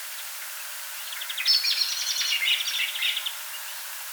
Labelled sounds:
Common Blackbird (Turdus merula)
- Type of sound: alarm call, call
- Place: Straumsbukta SNI, Norway
- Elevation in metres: 10
- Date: 2020-05-10 08:30
- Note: Telinga MK2 stereo